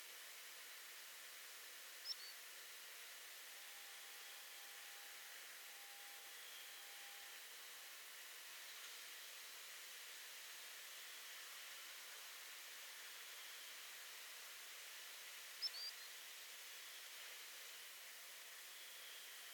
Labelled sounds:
Common Sandpiper (Actitis hypoleucos)
- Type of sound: nocturnal flight call
- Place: Plaça Vila VNG - Catalunya, Spain
- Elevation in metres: 20
- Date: 2022-07-05 04:10